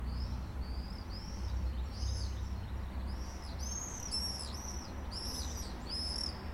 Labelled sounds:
Common Swift (Apus apus)
- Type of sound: song
- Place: Val d'Aran (near Viella), Lleida, Catalunya, Spain
- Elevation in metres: 1000
- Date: 2020-07-12 13:30